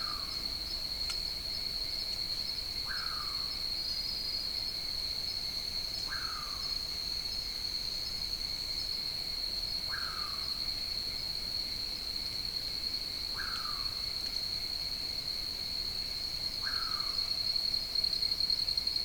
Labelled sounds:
Ocellated Poorwill (Nyctiphrynus ocellatus)
- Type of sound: song